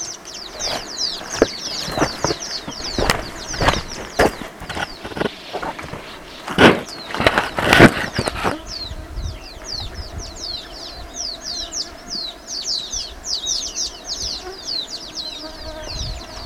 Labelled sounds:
Siberian House Martin (Delichon lagopodum)